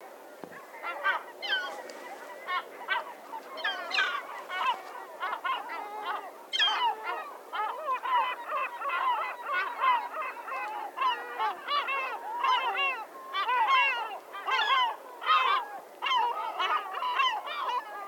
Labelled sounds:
Yellow-legged Gull (Larus michahellis)
- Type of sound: flight call
- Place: Chablais de Cudrefin, VD, Switzerland
- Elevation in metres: 420
- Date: 2021-03-25 17:30
- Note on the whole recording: Group of about 60 flying birds, various calls of adult an immature birds (all age classes)